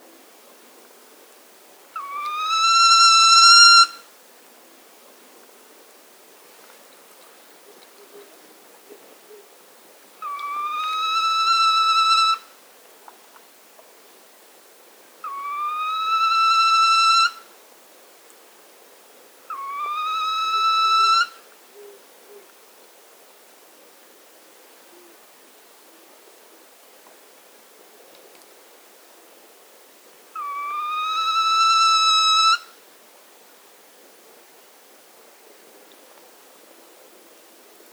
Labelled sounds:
Northern Saw-whet Owl (Aegolius acadicus)
- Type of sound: alarm call
- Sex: male
- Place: Lower Crab Creek Road, Grant County, Washington, United States
- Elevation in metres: 160
- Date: 2022-12-05 18:34
- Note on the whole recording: Played a skiew call for bird in XC766381, the bird shifted locations and started this alarm call